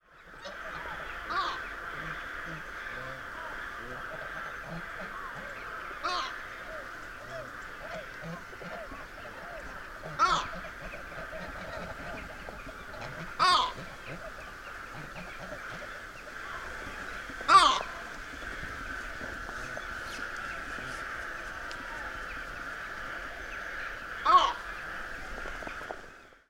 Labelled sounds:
Eurasian Bittern (Botaurus stellaris)
- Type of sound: flight call, nocturnal flight call
- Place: Çuxanlı, Səlyan, Azerbaijan
- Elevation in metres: -30
- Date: 2019-11-12 16:15